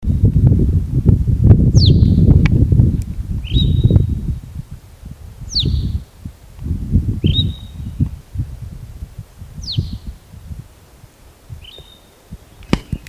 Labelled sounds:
Long-billed Pipit (Anthus similis)
- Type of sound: song
- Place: Foret de Day, Djibouti
- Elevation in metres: 1500
- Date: 2010-12-24